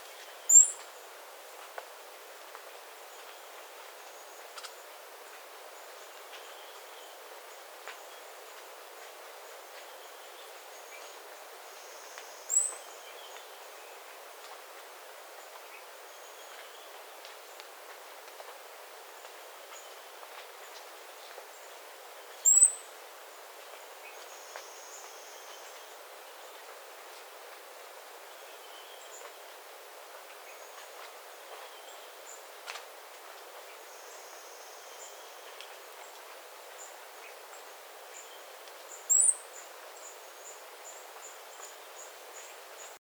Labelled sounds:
Orange-breasted Fruiteater (Pipreola jucunda)
- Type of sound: call